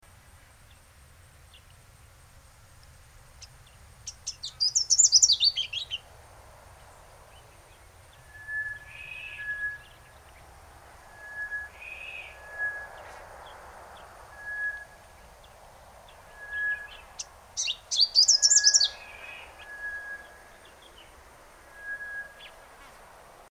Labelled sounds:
White-bellied Sunbird (Cinnyris talatala)
- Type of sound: song
- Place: Sioma Camp, Senanga, Western Province, Zambia
- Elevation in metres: 1000
- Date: 2022-10-18 17:00